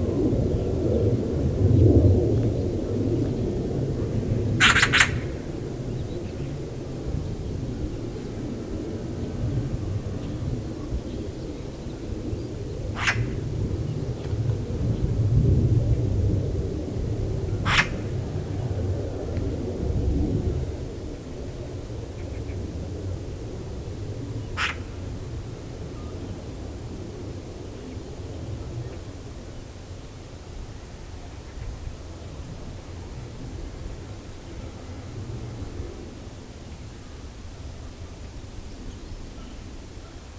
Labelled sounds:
Oriental Magpie (Pica serica)
- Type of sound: call